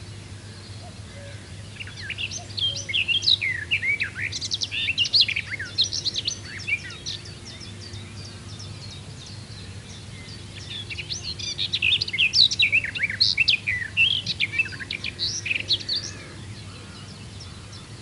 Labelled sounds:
Garden Warbler (Sylvia borin)
- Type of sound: song